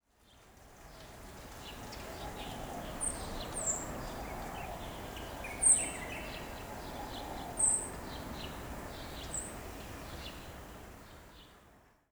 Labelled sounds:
Pale Thrush (Turdus pallidus)
- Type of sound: call, flight call
- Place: Tianlin Community, Shanghai, China
- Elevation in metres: 10
- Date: 2022-11-14 06:43